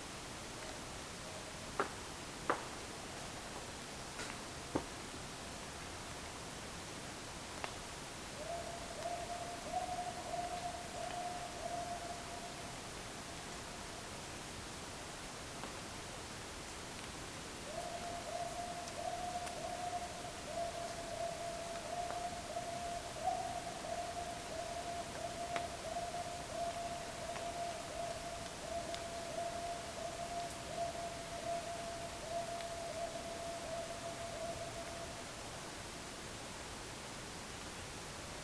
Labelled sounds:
Northern Boobook (Ninox japonica)
- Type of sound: song